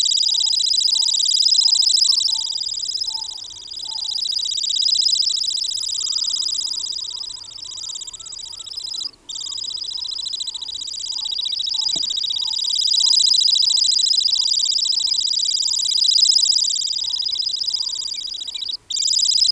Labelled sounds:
Temminck's Stint (Calidris temminckii)
- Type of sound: song